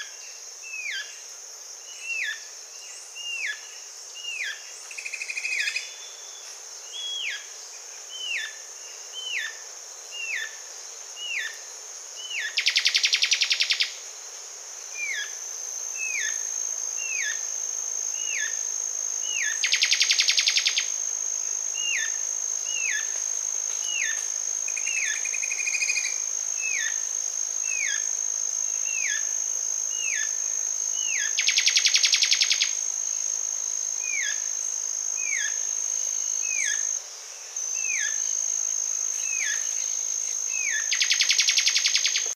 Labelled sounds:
Bluish-slate Antshrike (Thamnomanes schistogynus)
- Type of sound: call